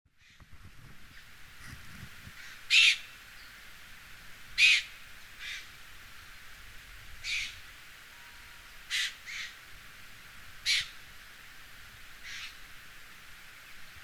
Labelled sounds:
Bushy-crested Jay (Cyanocorax melanocyaneus)
- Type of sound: call
- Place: Parque Nacional Montecristo, El Salvador
- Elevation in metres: 1900
- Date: 2014-11-05 06:00